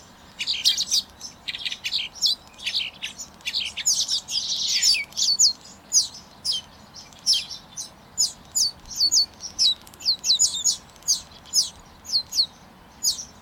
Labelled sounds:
Asian Golden Weaver (Ploceus hypoxanthus)
- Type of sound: subsong
- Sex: male
- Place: Lat Krabang, Thailand
- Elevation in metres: 0
- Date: 2020-05-02 07:00